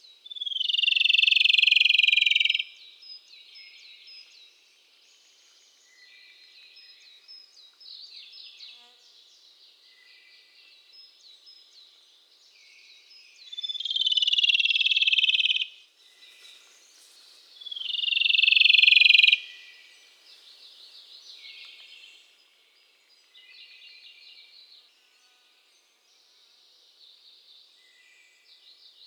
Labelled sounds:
Rufous-tailed Robin (Larvivora sibilans)
- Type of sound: song